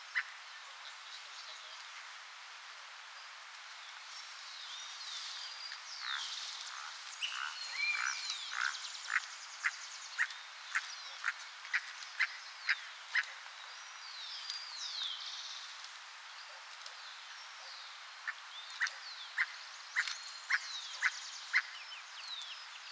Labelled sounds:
White-throated Toucanet (Aulacorhynchus albivitta)
- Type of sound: song